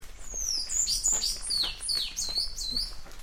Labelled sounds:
Choco Brushfinch (Atlapetes crassus)
- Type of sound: song
- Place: Mistrato, Risaralda, sendero costa rica, Colombia
- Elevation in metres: 1600
- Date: 2018-08-11 09:30